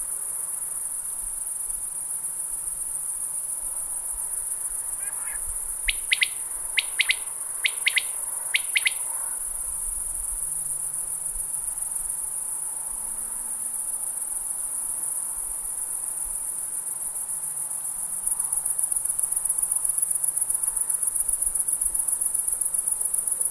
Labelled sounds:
Common Quail (Coturnix coturnix)
- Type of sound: song